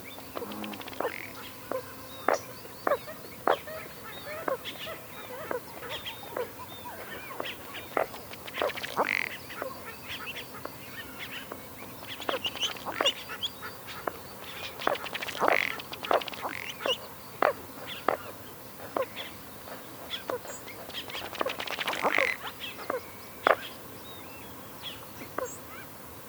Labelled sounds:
Ruddy Duck (Oxyura jamaicensis)